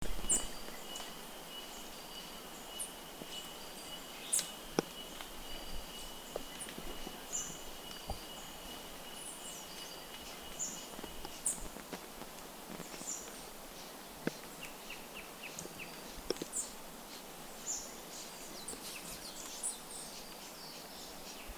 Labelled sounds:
Blue Dacnis (Dacnis cayana)
- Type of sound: call
- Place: Itanagra, Bahia, Brazil
- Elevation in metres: 50
- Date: 2014-03-26 06:00
- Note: FCF0779 - Fonoteca Casa da Floresta